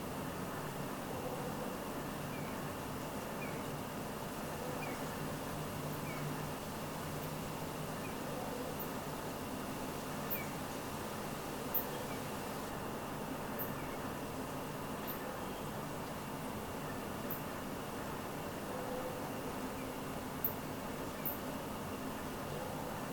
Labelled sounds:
Eurasian Dotterel (Charadrius morinellus)
- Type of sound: nocturnal flight call
- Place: Montpellier, Hérault, Occitanie, France
- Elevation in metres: 40
- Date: 2020-09-01 02:24
- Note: strong hypothesis : eurasian dotterel. Do you confirm (or not)